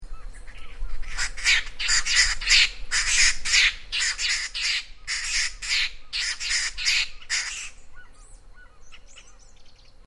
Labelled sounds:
Fasciated Wren (Campylorhynchus fasciatus)
- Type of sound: song
- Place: Chaparri Lodge, Lambayeque, Peru
- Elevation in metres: 440
- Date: 2011-05-10 06:15
- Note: A pair right by the cabins, only 8m from me